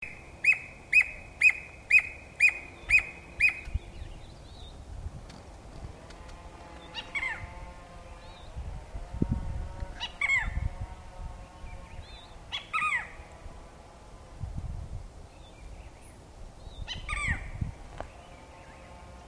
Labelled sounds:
Squirrel Cuckoo (Piaya cayana)
- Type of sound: call, song
- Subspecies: thermophila
- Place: Vieja Carretera a Támara, Departamento de Francisco Morazán, Honduras
- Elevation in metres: 1500
- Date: 2018-04-21 09:30